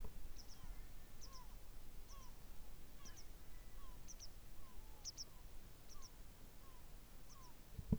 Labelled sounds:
Grey Wagtail (Motacilla cinerea)
- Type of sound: flight call
- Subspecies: patriciae
- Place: Reserva Natural da Terra Brava e Criação das Lagoas, Praia da Vitória, Azores, Portugal
- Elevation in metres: 650
- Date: 2023-03-03 10:45